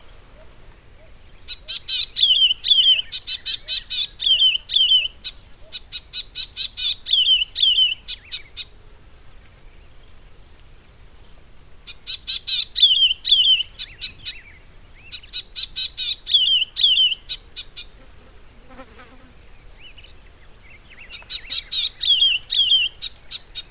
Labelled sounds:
Grey-eyed Greenlet (Hylophilus amaurocephalus)
- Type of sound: call, song
- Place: Petrolina area, Pernambuco, Brazil
- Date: 2004-01-27 10:00
- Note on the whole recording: ID certainty 100%. (Archiv. tape 302 side B track 50 seq. A)